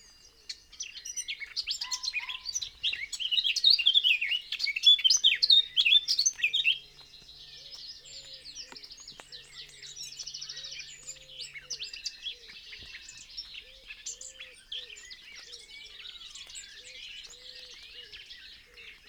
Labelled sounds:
Eurasian Blackcap (Sylvia atricapilla)
- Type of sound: song